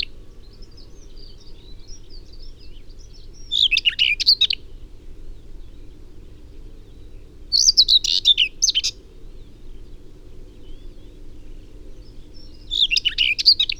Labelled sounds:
Common Whitethroat (Curruca communis)
- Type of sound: song